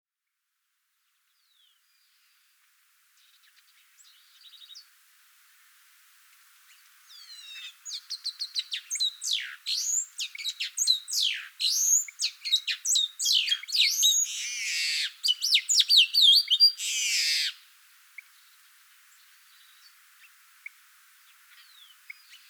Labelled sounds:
Long-tailed Meadowlark (Leistes loyca)
- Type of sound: call, duet, song
- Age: adult
- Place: Cerro Manquehue, Chile
- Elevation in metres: 1500
- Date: 2020-09-15 11:30